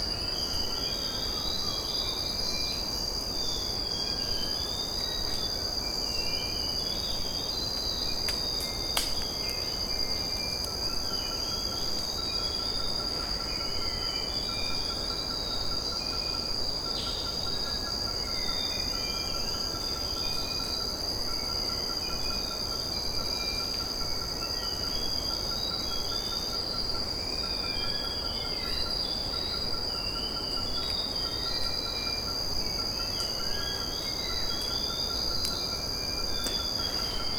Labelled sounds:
Forest Robin (Stiphrornis erythrothorax)
- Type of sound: song